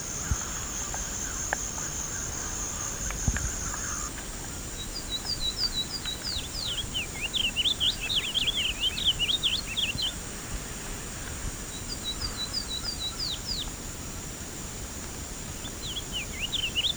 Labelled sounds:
Morelet's Seedeater (Sporophila morelleti)